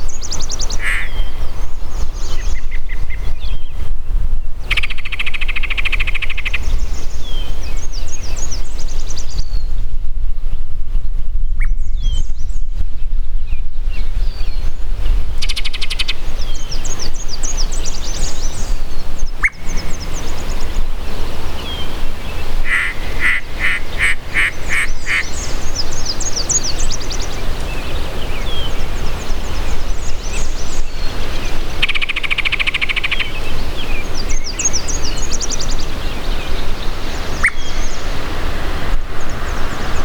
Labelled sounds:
Yellow-breasted Chat (Icteria virens)